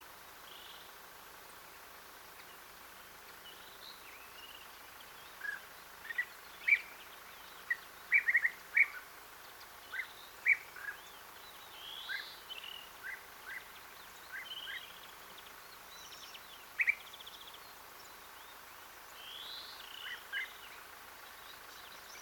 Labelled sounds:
European Bee-eater (Merops apiaster)
- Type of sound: call, flight call
- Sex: female, male
- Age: adult
- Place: Córdoba (near Santa Cruz), Córdoba, Andalucía, Spain
- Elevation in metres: 280
- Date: 2022-07-06
- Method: in the hand
- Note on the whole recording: varias parejas saludándose y preparando para su consumo las abejas y avispas que capturan. El hábitat consiste en un olivar de sierra en explotación tradicional de suelo escarpado y con matorral y vegetación herbácea